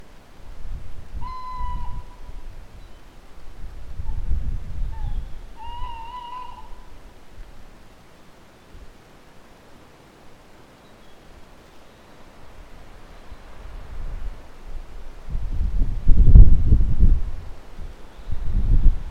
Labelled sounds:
Tawny Owl (Strix aluco)
- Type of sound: song
- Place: Great Britain (near London), Greater London, England, United Kingdom
- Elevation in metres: 70
- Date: 2021-03-19 03:03